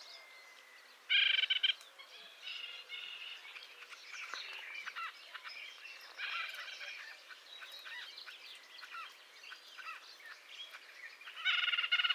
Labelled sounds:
White-breasted Nuthatch (Sitta carolinensis)